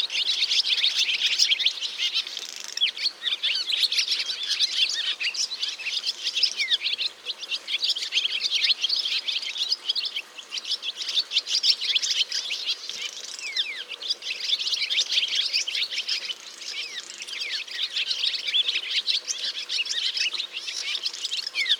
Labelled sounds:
Barn Swallow (Hirundo rustica)